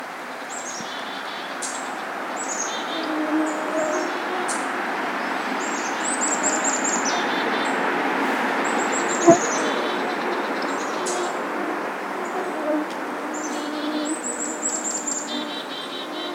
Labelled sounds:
Black-capped Chickadee (Poecile atricapillus)
- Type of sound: call
- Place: Ezra Smith Conservation Area, Mount Vernon, Kennebec County, Maine, United States
- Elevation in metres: 140
- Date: 2019-07-06 08:47
- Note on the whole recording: Recorded in a mixed northern hardwood forest at a range of about 8 meters. Loud insects and at least two other bird species are also audible. If you recognize the other bird species, please let me know! Equipment: Sony PCM-M10 and a Sennheiser ME67. Edits: trimmed and normalized to -3 dB